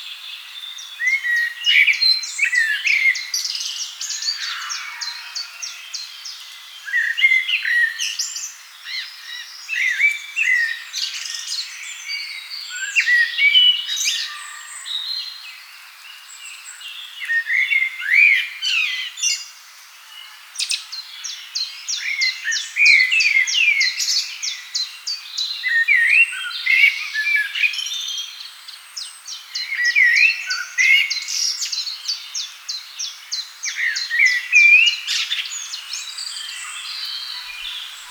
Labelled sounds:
Common Blackbird (Turdus merula)
- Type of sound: song